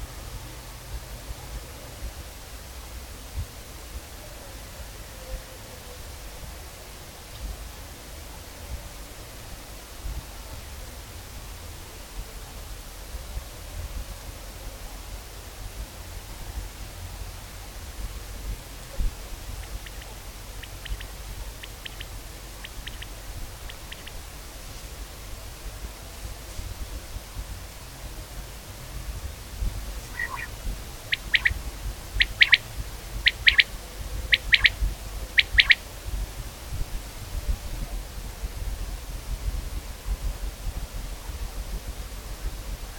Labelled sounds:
Common Quail (Coturnix coturnix)